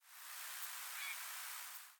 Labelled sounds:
Grey Heron (Ardea cinerea)
- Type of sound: nocturnal flight call
- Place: Monument A Georges Brugmann (near Jette), Bruxelles, Belgium
- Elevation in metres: 40
- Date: 2023-09-04 05:16
- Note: I suppose this is a Grey Heron (Ardea cinerea) and not a Purple Heron (Ardea purpurea)? Editing: hi pass (1,5kHz - 12db) + amplify (+20db)